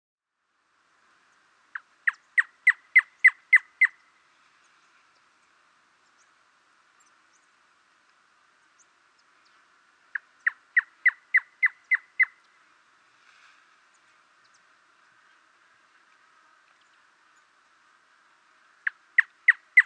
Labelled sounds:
Sandy Gallito (Teledromas fuscus)
- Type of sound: song
- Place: West of Amaicha del Valle, Tucuman, Argentina
- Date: 2013-10-13 13:00